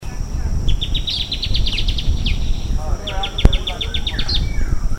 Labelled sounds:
Pacific Antwren (Myrmotherula pacifica)
- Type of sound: song
- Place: 06 00' N - 75 08' W. Mun. Cocorna. Dep. Antioquia. Restaurante Palacio de los Frijoles - Antigua vía a Cocorna, Colombia
- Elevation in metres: 1150
- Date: 2011-01-30 9:30